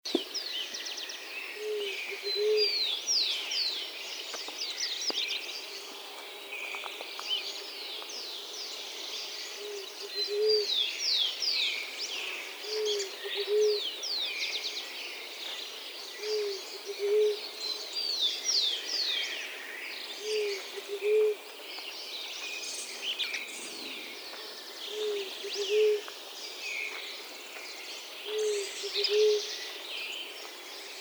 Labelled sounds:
Yungas Dove (Leptotila megalura)
- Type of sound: song
- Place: Presa near Comarapa, Santa Cruz, Bolivia
- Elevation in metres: 1700
- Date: 2012-12-31 08:00
- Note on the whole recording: Natural song from an unseen bird from low in dense hilly deciduous woodland